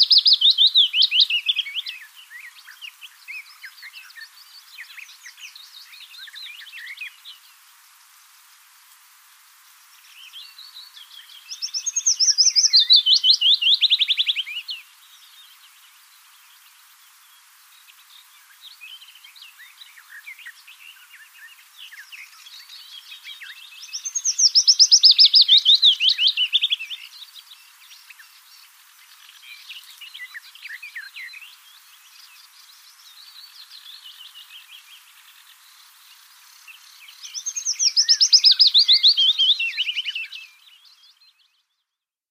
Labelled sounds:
Willow Warbler (Phylloscopus trochilus)
- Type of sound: song